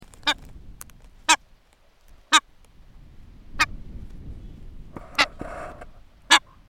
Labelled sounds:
Masked Booby (Sula dactylatra)
- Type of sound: alarm call
- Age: adult
- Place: Isla Clarion, Mexico
- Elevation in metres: 10
- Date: 2022-03-05 15:30